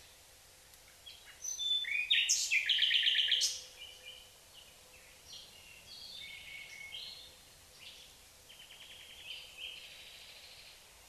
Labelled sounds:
Common Nightingale (Luscinia megarhynchos)
- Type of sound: song